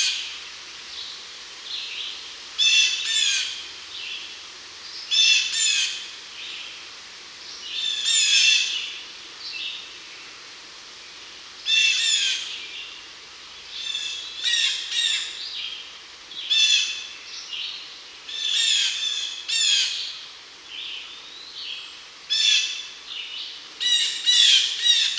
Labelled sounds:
Blue Jay (Cyanocitta cristata)
- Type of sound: call